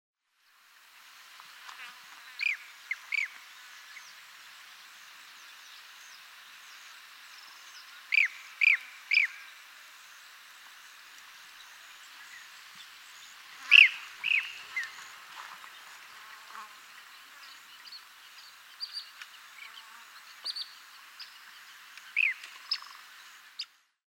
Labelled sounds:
Blue-cheeked Bee-eater (Merops persicus)
- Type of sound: call
- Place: Bilen Lodge area, Ethiopia
- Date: 2015-12-06 16:00